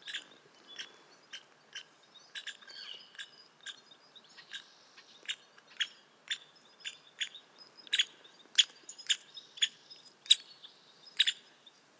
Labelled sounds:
Nuttall's Woodpecker (Dryobates nuttallii)
- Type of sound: call